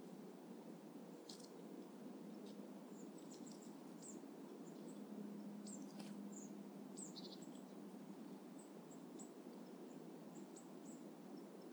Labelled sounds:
Marsh Tit (Poecile palustris)
- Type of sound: call